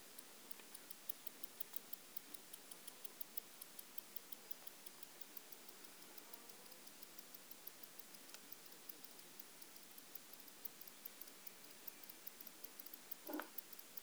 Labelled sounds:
Southern Saw-tailed Bush-cricket (Barbitistes fischeri)
- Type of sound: calling song